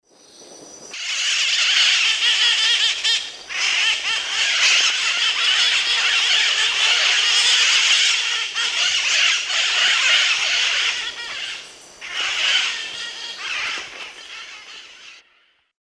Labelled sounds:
Red-masked Parakeet (Psittacara erythrogenys)
- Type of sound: flight call
- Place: El Oro: Reserva Buenaventura 9 km WNW Piñas, Ecuador
- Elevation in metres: 900